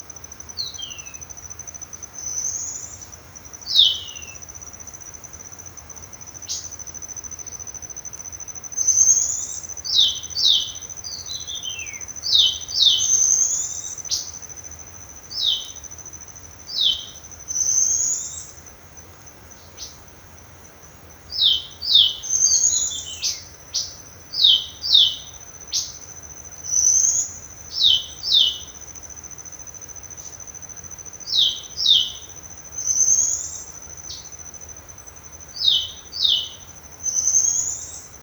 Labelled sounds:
Short-tailed Parrotbill (Neosuthora davidiana)